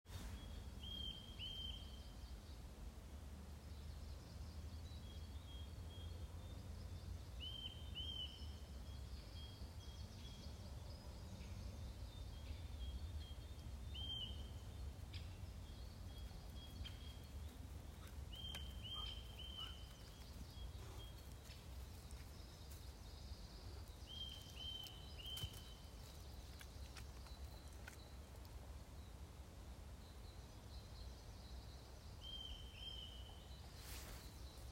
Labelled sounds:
Eurasian Nuthatch (Sitta europaea)
- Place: Forest, Poland
- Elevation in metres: 128
- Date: 2023-03-15 14:00
- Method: in the hand
- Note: It was a cold day, in the forest near water